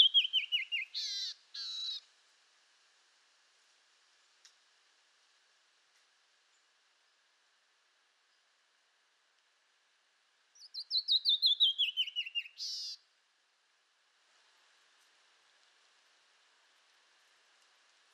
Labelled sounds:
Canyon Wren (Catherpes mexicanus)
- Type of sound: song